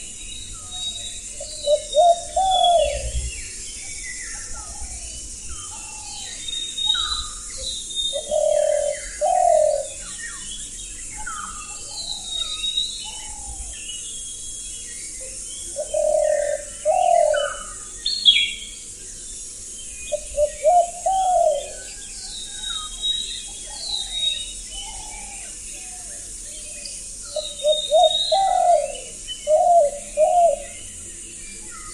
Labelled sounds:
Spotted Dove (Spilopelia chinensis)
- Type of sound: call
- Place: Bondla Wildlife Sanctuary, North Goa, Goa, India
- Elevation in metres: 320
- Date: 2009-04-20 08:45